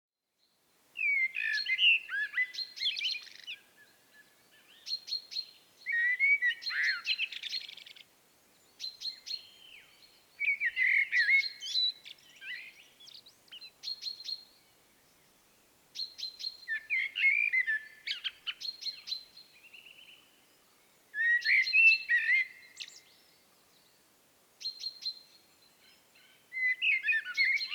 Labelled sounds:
Common Blackbird (Turdus merula)
- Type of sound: song
- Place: Escouloubre, Aude, Occitanie, France
- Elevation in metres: 1700
- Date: 2024-03-17 06:45
- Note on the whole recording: High-pass filtered. r05 + 2x em258 module